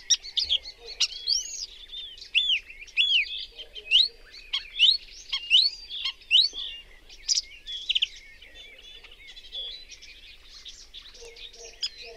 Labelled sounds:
Marsh Warbler (Acrocephalus palustris)
- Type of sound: song